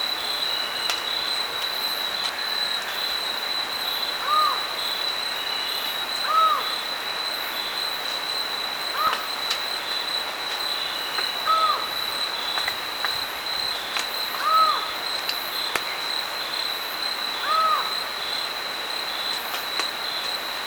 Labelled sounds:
Collared Forest Falcon (Micrastur semitorquatus)
- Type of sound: call